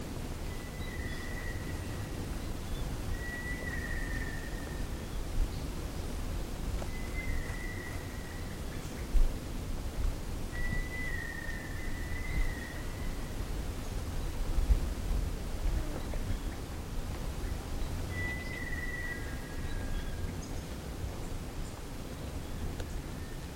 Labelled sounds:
Little Tinamou (Crypturellus soui)
- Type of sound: song
- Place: Ocaña, Agua de la Virgen, Cerro de la virgen, Norte de Santander, Colombia
- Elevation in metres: 1600
- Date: 2005-07-29 16:03